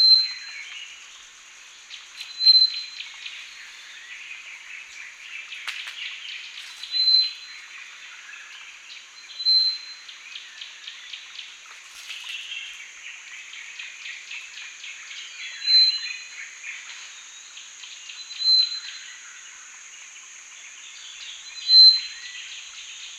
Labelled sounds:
Jameson's Wattle-eye (Platysteira jamesoni)
- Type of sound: song